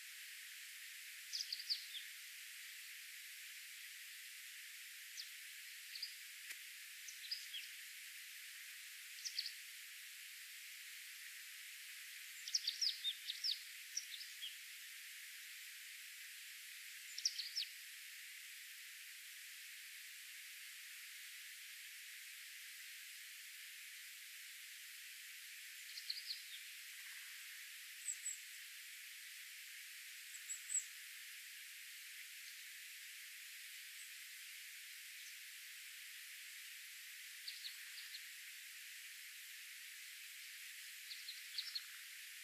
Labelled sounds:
Marsh Tit (Poecile palustris)